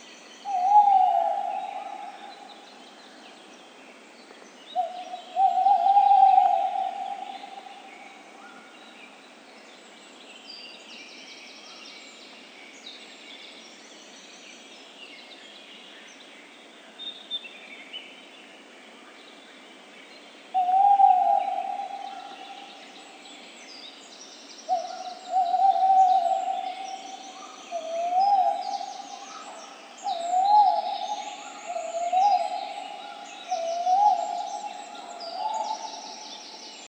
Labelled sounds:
Tawny Owl (Strix aluco)
- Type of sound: song